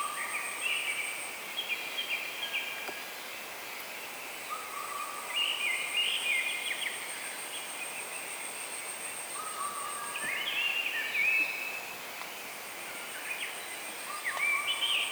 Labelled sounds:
Indian Cuckoo (Cuculus micropterus)
- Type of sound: song